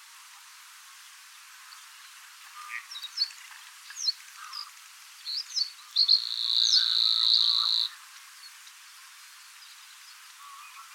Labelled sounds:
Savi's Warbler (Locustella luscinioides)
- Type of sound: song